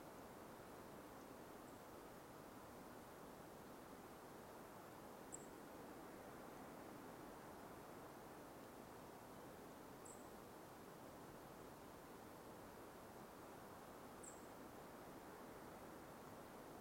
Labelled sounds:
Song Thrush (Turdus philomelos)
- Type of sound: call, flight call, nocturnal flight call
- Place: Filey, North Yorkshire, England, United Kingdom
- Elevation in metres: 40
- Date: 2020-11-18 03:24